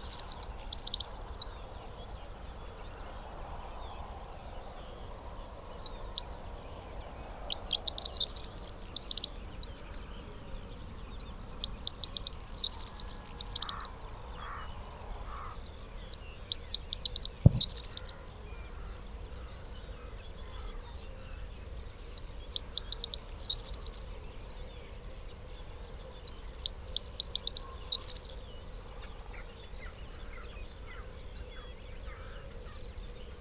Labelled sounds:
Corn Bunting (Emberiza calandra)